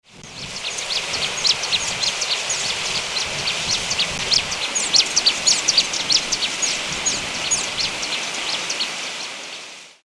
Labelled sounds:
Long-tailed Reed Finch (Donacospiza albifrons)
- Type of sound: canto
- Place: Trilha do Pico da Lapinha, Brazil
- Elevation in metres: 1445
- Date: 2018-04-08 09:25